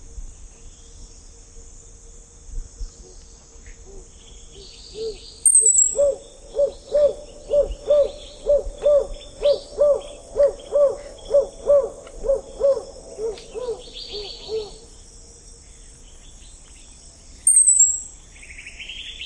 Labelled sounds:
White-crowned Hornbill (Berenicornis comatus)
- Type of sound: call
- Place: Johor, Panti Forest Reserve, Ridge Trail, Malaysia
- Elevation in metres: 50
- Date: 2012-02-19